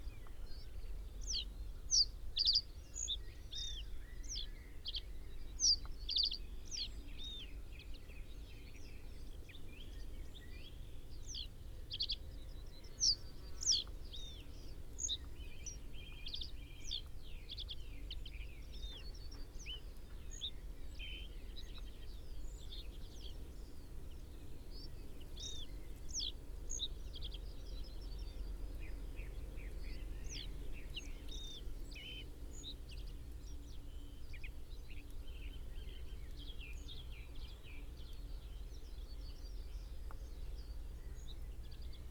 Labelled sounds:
Common Reed Bunting (Emberiza schoeniclus)
- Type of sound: song
- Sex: male
- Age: adult
- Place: Ryedale District, (near Helperthorpe), North Yorkshire, England, United Kingdom
- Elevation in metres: 80
- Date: 2021-05-19 08:24